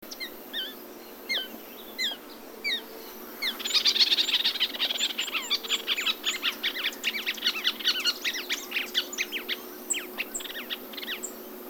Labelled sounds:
Suiriri Flycatcher (Suiriri suiriri)
- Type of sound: call, song
- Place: Iacanga, São Paulo, Brazil
- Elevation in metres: 440
- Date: 2017-01-30 16:00
- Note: FCF 1931